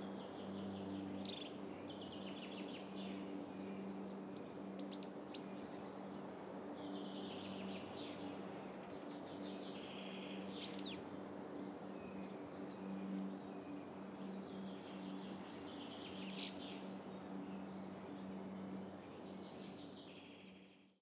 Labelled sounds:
Goldcrest (Regulus regulus)
- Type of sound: song